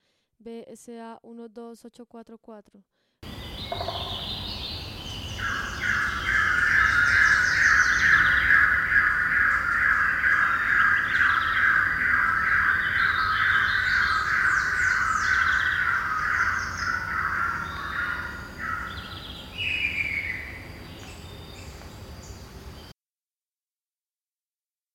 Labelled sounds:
Chestnut Wood Quail (Odontophorus hyperythrus)
- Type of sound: song
- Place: Reserva privada Yotoco, Yotoco, Valle del Cauca, Colombia
- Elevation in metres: 1600
- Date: 2003-05-28